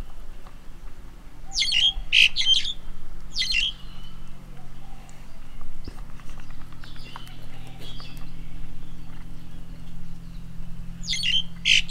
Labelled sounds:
Black-collared Starling (Gracupica nigricollis)
- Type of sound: song